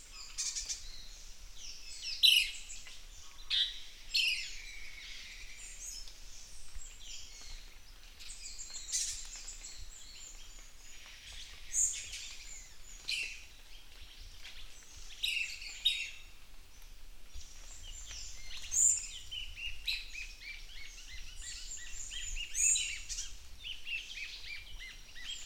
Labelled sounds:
Spotted Woodcreeper (Xiphorhynchus erythropygius)
- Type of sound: call